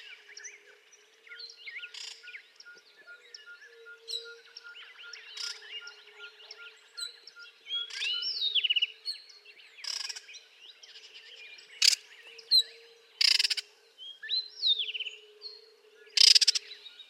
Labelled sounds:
Streak-backed Oriole (Icterus pustulatus)